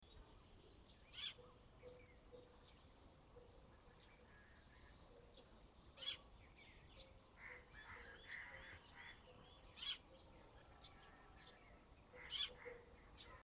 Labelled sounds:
Eurasian Tree Sparrow (Passer montanus)
- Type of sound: call, song
- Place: Yuksom, West Sikkim, Sikkim, India
- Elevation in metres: 1600
- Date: 2016-04-10 07:15